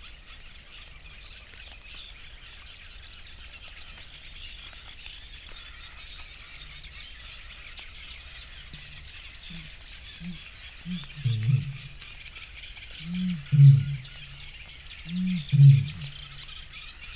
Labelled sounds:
Eurasian Bittern (Botaurus stellaris)
- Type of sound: song